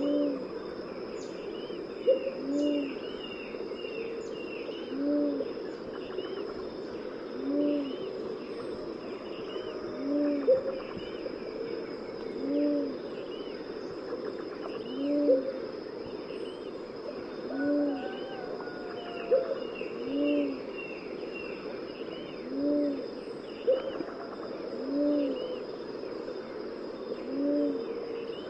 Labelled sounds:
Grey-headed Dove (Leptotila plumbeiceps)
- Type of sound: song